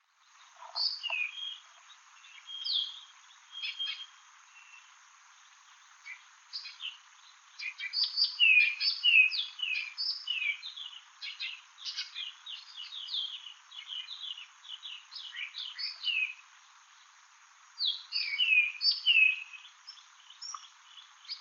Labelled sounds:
Dusky Tit (Melaniparus funereus)
- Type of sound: call, song
- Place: Pump house Trail, Nr. Forest Station, Kakamega, Kenya
- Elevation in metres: 1600
- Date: 2016-03-25 10:30
- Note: Older secondary forest along ravine, above pump house. Group of four or five birds. High pass filter used to reduce background noise